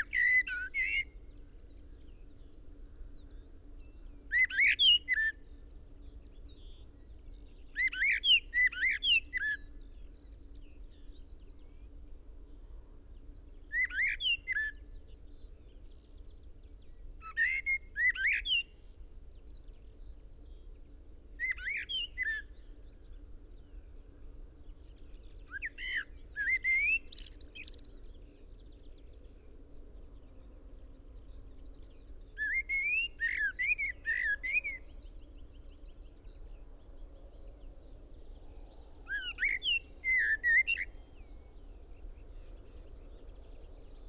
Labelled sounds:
Common Blackbird (Turdus merula)
- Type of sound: song